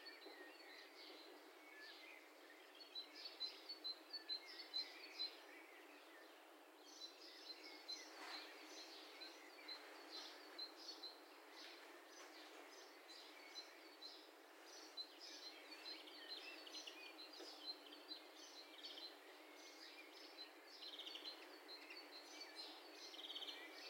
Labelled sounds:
House Sparrow (Passer domesticus)